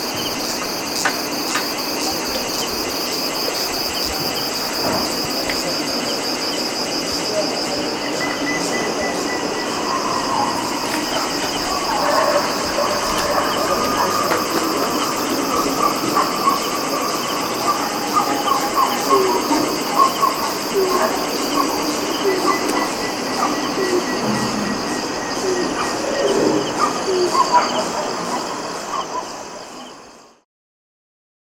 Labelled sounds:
Malayan Night Heron (Gorsachius melanolophus)
- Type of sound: song